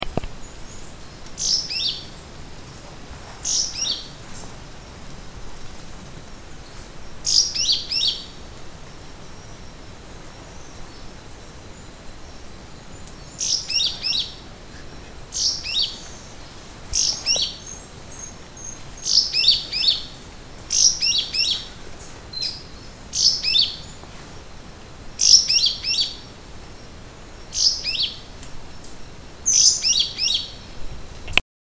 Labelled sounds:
Yellow-green Grosbeak (Caryothraustes canadensis)
- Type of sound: song
- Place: Teófilo Otoni, Minas Gerais, Brazil
- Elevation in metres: 600
- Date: 2011-05-11 10:30